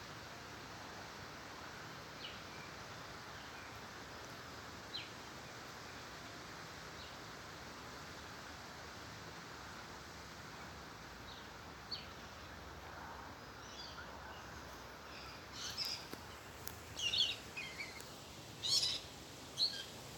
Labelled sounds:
White-gaped Honeyeater (Stomiopera unicolor)
- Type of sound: call